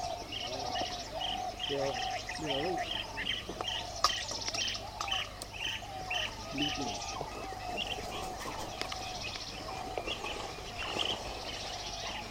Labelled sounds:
Blue-tailed Bee-eater (Merops philippinus)
- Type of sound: flight call
- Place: Udewalawa NP, Moneragala, Uva Province, Sri Lanka
- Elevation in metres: 100
- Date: 2017-03-24 10:00